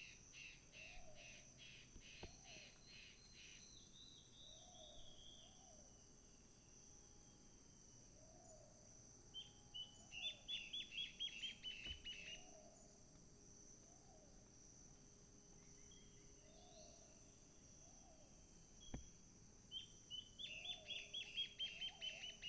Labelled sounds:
Yellow-browed Antbird (Hypocnemis hypoxantha)
- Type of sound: song